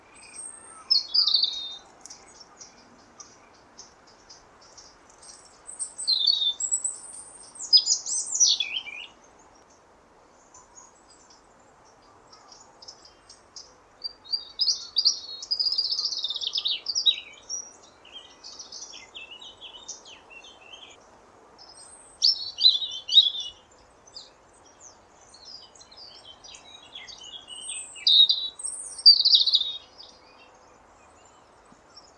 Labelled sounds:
European Robin (Erithacus rubecula)
- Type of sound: song
- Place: Estuário do Âncora, Caminha, Viana do Castelo, Portugal
- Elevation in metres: 0
- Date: 2024-03-23 10:36